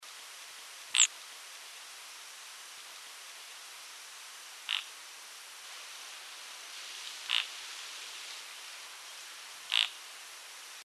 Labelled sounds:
Black-tailed Tityra (Tityra cayana)
- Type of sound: call
- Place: Fazenda Pedra Branca, Estação Ecológica de Murici, Murici, Alagoas, Brazil
- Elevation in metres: 420
- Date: 2017-09-08 8:50
- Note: DCB 737-17